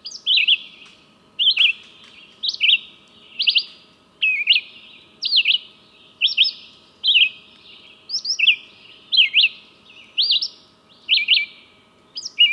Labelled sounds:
Red-eyed Vireo (Vireo olivaceus)
- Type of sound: song